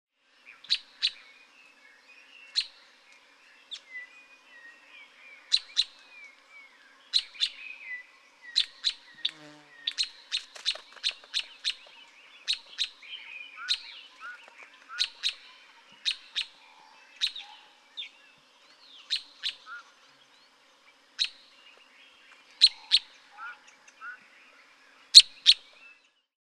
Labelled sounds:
Black-backed Puffback (Dryoscopus cubla)